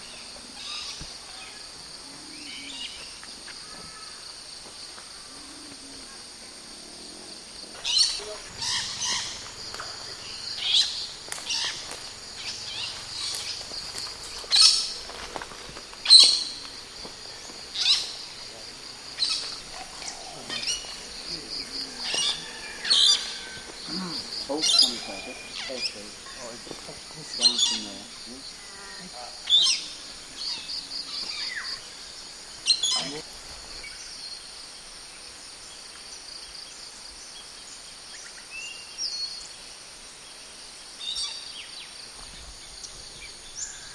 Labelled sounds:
Blue-headed Racket-tail (Prioniturus platenae)
- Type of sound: call
- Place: Sabang, Palawan, Philippines
- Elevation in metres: 110
- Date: 2015-01-29 09:00